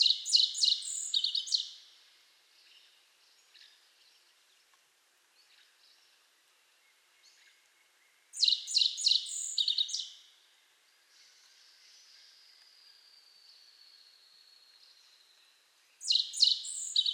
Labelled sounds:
Rusty Sparrow (Aimophila rufescens)
- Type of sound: song